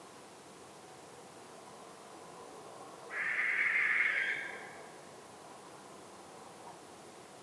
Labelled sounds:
Western Barn Owl (Tyto alba)
- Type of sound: flight call
- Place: Kalmthout, Antwerpen, Vlaanderen, Belgium
- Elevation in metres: 20
- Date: 2020-09-21 08:00